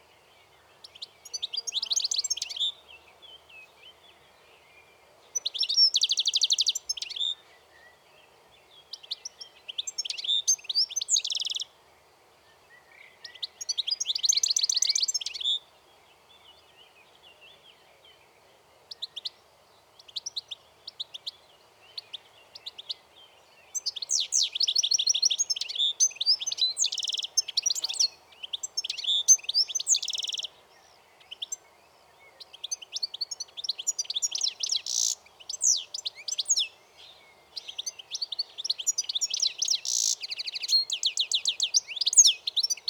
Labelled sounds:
European Goldfinch (Carduelis carduelis)
- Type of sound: song